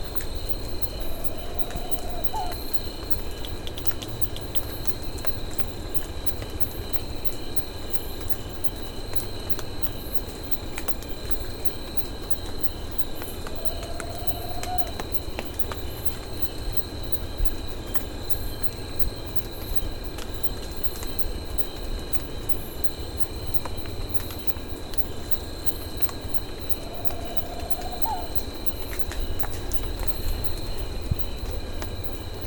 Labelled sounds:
Tropical Screech Owl (Megascops choliba)
- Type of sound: song
- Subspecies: cruciger
- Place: SFF Otun-Quimbaya, Risaralda, Colombia
- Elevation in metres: 1900
- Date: 2018-03-29 20:24